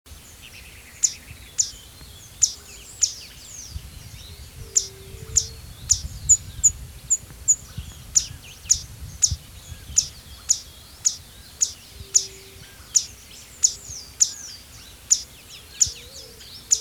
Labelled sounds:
White-bellied Hummingbird (Elliotomyia chionogaster)
- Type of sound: song
- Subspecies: hypoleuca
- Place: Salta: Quebrada de la Horqueta 1, Argentina
- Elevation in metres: 1021
- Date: 2017-11-18 07:13
- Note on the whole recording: Different individual fom XC399494